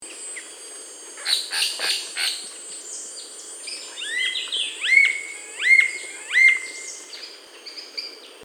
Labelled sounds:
Uniform Woodcreeper (Hylexetastes uniformis)
- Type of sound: call, song
- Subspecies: uniformis
- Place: Cristalino Jungle Lodge, MT, Brazil
- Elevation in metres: 250
- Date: 2009-10-06 09:00
- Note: calls in flight and one song strophe from a bird at an army antswarm